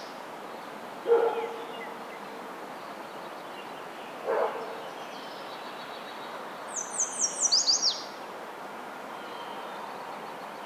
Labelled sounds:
American Yellow Warbler (Setophaga aestiva)
- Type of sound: song